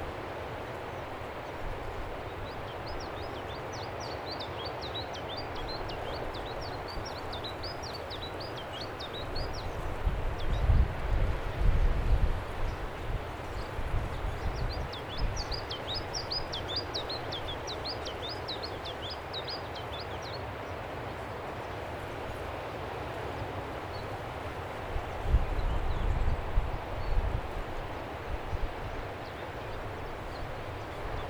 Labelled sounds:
Common Chiffchaff (Phylloscopus collybita)
- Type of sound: song